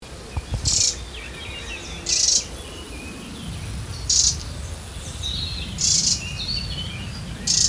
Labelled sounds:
Eurasian Wren (Troglodytes troglodytes)
- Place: Châtillon-la-Palud, Ain, Auvergne-Rhône-Alpes, France
- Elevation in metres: 260
- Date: 2020-06-11 08:00